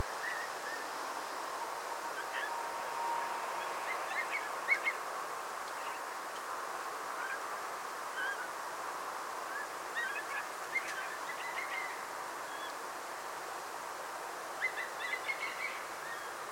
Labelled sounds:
Eurasian Curlew (Numenius arquata)
- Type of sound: flight call
- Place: Maarn, Utrechtse Heuvelrug, Utrecht, Netherlands
- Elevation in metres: 10
- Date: 2018-04-24 01:00